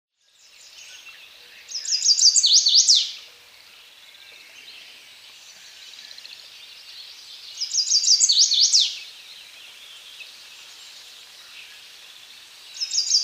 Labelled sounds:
Chestnut-sided Warbler (Setophaga pensylvanica)
- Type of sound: song
- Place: Crex Meadows Wildlife Area, Burnett County, Wisconsin, United States
- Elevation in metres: 280
- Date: 2011-05-23 08:08